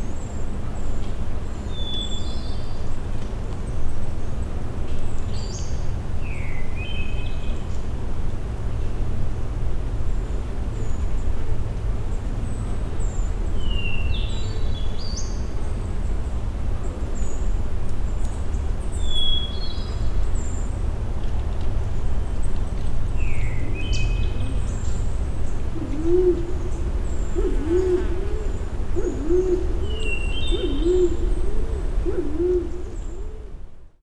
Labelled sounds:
Band-tailed Pigeon (Patagioenas fasciata)
- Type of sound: song